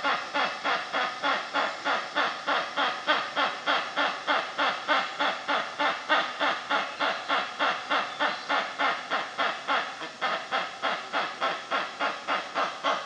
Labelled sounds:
Blyth's Hornbill (Rhyticeros plicatus)
- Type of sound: call